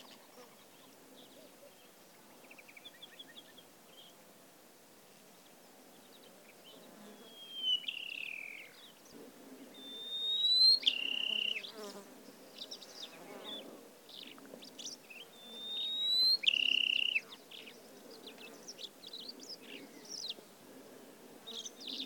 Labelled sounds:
African Rock Pipit (Anthus crenatus)
- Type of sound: song